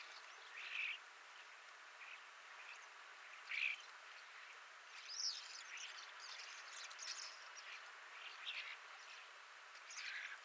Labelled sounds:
Common Starling (Sturnus vulgaris)